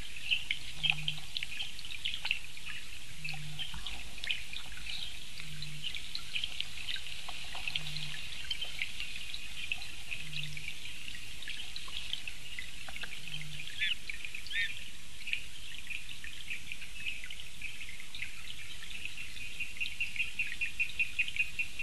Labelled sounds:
Eurasian Bittern (Botaurus stellaris)